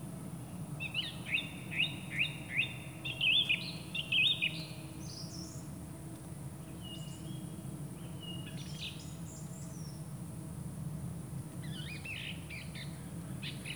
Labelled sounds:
Song Thrush (Turdus philomelos)